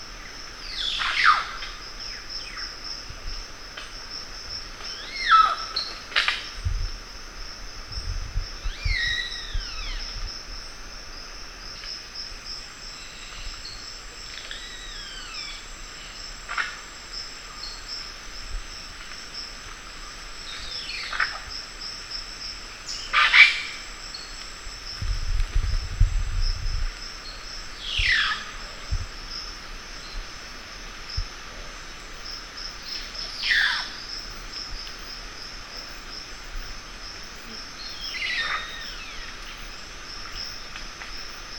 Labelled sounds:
Casqued Oropendola (Cacicus oseryi)